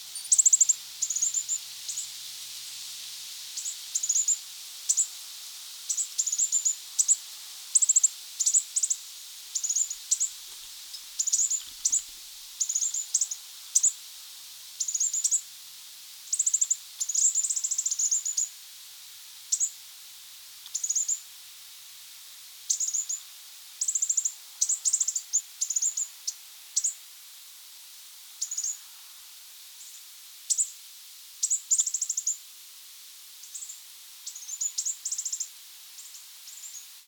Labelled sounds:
Buff-rumped Thornbill (Acanthiza reguloides)